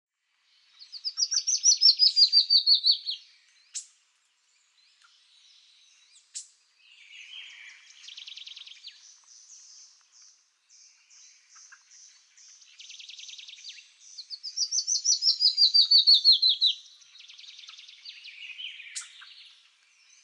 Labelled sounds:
Pale-legged Warbler (Myiothlypis signata)
- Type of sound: song
- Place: Santa Laura pass, Salta, Argentina
- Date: 2013-10-16 07:00